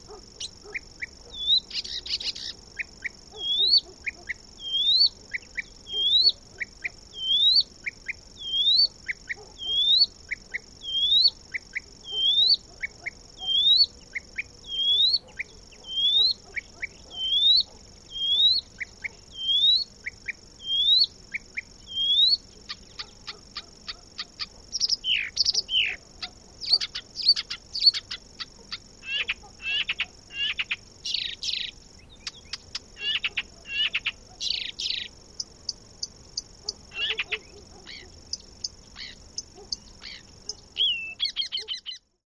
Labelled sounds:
Blyth's Reed Warbler (Acrocephalus dumetorum)
- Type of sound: song